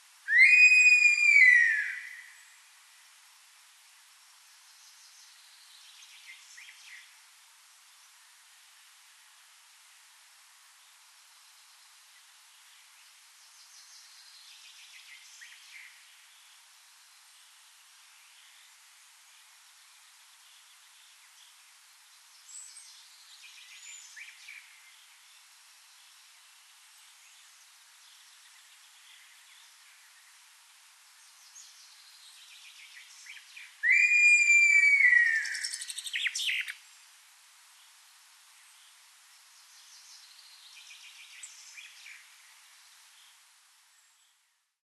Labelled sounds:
Greater Spotted Eagle (Clanga clanga)
- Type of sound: alarm call